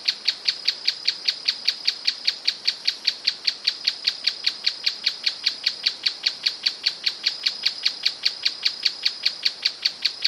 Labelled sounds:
Mouse-colored Tapaculo (Scytalopus speluncae)
- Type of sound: song